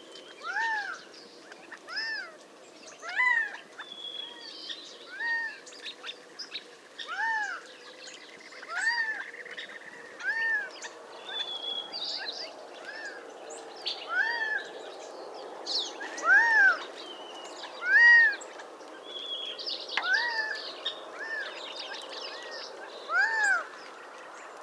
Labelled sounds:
Gambel's Quail (Callipepla gambelii)